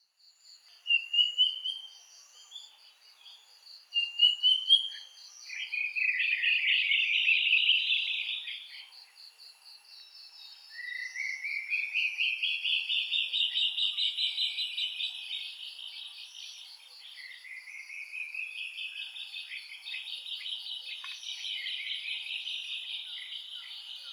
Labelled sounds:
Square-tailed Drongo-Cuckoo (Surniculus lugubris)
- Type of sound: song
- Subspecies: barussarum
- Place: Nakai (Nam Theun 2 surge shaft road), Khammouane, Laos
- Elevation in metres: 550
- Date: 2021-07-13 06:00
- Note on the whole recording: Standard fluty song and "hoarse" song type